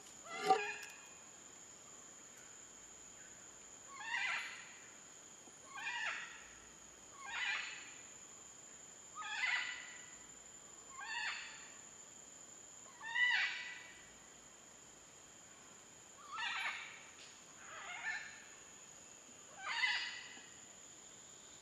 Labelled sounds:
Red-and-green Macaw (Ara chloropterus)
- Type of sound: call
- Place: Trilha da castanheira - FLONA de Carajás, Brazil
- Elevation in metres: 700
- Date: 2023-09-10 8:53